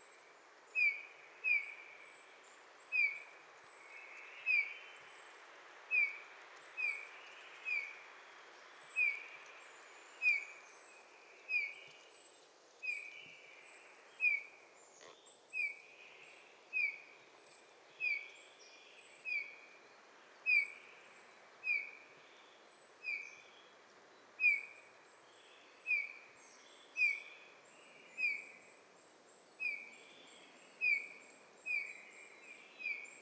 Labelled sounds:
Eurasian Bullfinch (Pyrrhula pyrrhula)